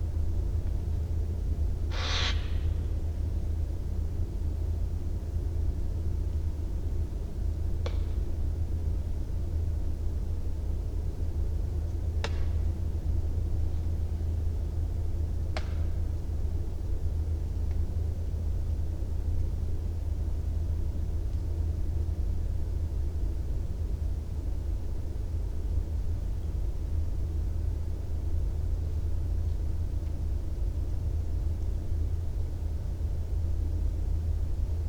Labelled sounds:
Long-eared Owl (Asio otus)
- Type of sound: song
- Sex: male
- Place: Les Molières, Essonne, Île-de-France, France
- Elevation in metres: 170
- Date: 2021-04-08 02:30
- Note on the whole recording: Wings clapping male most likely ; before and after male breeding calls, female calls recording in XC 677196. Unidentified call at 0:16 : same call as recorded in XC 677196, maybe Asio otus breeding call